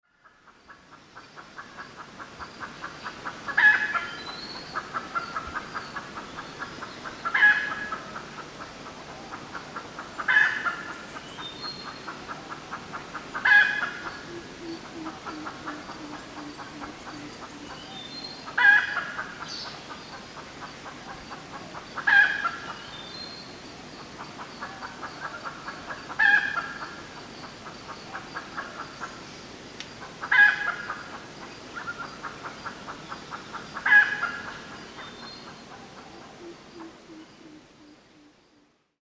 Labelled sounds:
Red Junglefowl (Gallus gallus)
- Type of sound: song
- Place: Seima Biodiversity Conservation Area, Cambodia
- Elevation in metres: 400